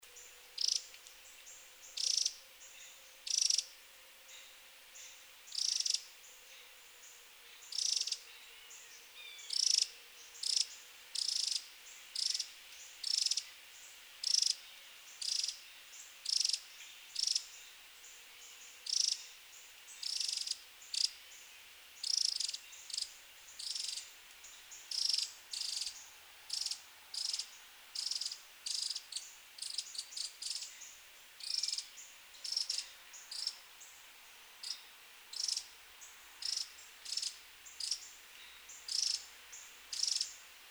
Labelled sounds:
Winter Wren (Troglodytes hiemalis)
- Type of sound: alarm call
- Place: Elkins Park, PA, United States
- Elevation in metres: 60
- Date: 2017-10-01 07:00
- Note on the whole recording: responding to a cat